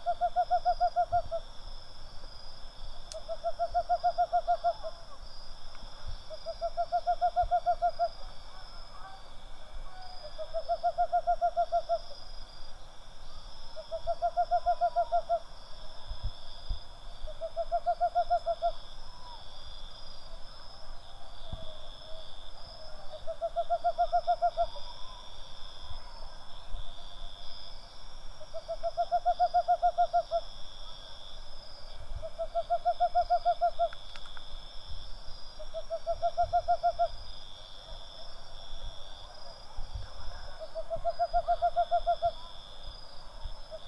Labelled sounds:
Whiskered Screech Owl (Megascops trichopsis)
- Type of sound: song